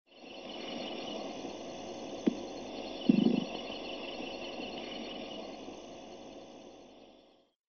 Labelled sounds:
White-winged Nightjar (Eleothreptus candicans)
- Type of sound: instrumental (wings)
- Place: Mbaracayu, Aguara nu, Canindeyu, Paraguay
- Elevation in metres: 200
- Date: 1995-12-06
- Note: This historical record was the first made to the species, taked in 1995. I used a semi profesional Sony tape recorded with a M60(?) Senheeizer microphone I guess... Because the mic (and the recorded too?) worked bad, the more longer original track had a lot of noise and was necessary make a safe copy at a DAT recorder to save only this example. The original tape was destroyed, I guess